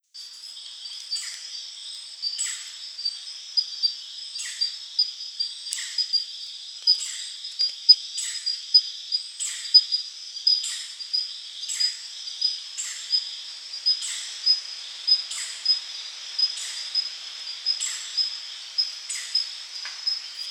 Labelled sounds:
Suriname Rocket Frog (Anomaloglossus surinamensis)
- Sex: male
- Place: Mine Espérance, site de Sud-Beïman, French Guiana
- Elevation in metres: 50
- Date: 2023-04-06 16:00